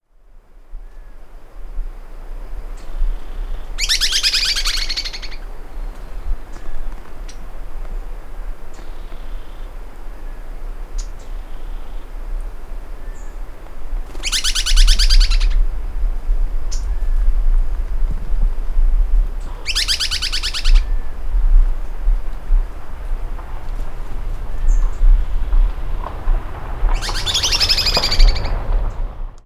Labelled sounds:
White-shouldered Fire-eye (Pyriglena leucoptera)
- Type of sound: alarm call
- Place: Praia Grande, Praia Grande, Santa Catarina, Brazil
- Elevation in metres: 650
- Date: 2016-03-07 16:55
- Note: ID 100% certain; no filter; a couple moving around bamboo in mountain forest; 2m from mic. Recorded with ZOOM H5n and Sennheiser ME66 shotgun mic